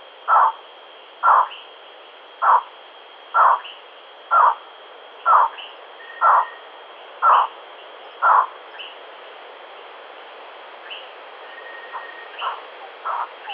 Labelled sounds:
Cebu Hawk-Owl (Ninox rumseyi)
- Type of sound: call